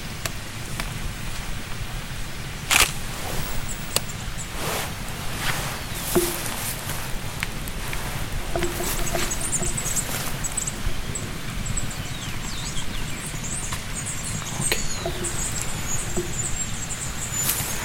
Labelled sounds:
Masked Flowerpiercer (Diglossa cyanea)
- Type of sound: song